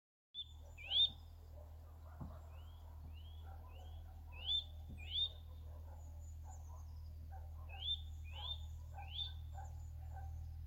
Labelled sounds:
Eurasian Nuthatch (Sitta europaea)
- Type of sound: call
- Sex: male
- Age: adult
- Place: San Giovanni in Fiore, Provincia di Cosenza, Calabria, Italy
- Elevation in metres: 700
- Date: 2022-03-26 15:30